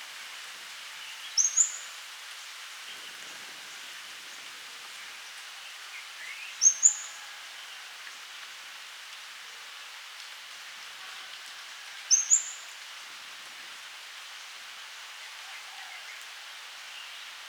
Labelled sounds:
Scarlet-backed Flowerpecker (Dicaeum cruentatum)